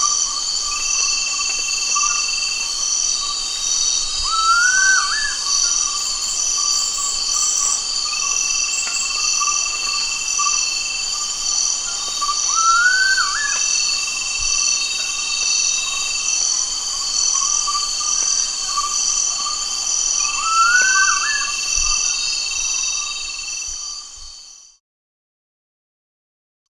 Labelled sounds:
Gould's Frogmouth (Batrachostomus stellatus)
- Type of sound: song